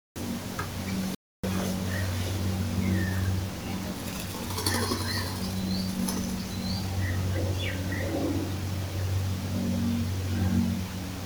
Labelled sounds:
Satin Bowerbird (Ptilonorhynchus violaceus)
- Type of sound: call, song
- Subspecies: violaceus
- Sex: female, male
- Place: Faulconbridge, Blue Mountains City Council, New South Wales, Australia
- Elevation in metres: 480
- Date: 2018-11-07 17:56
- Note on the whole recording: Normalized, otherwise would be too faint, however the tradeoff is static. Recorded on a deck at the back of the house at the provided coordinates, about 5-10 m above ground. This is typical dry sclerophyll forest on a ridge with eucalypts and casuarinas dominating the canopy, in different areas. There are intermittent creeks (more like ponds along the creekline as of Nov 2018) at the valley bottoms east and west about 200 m away. Feel free to send me additions for background species or suggestions for my recordings, or upload your edited version of the recording, linking to the original and letting me know. My recording device is a smart phone, a Xiaomi Redmi Note 4X. Recorded straight to mp3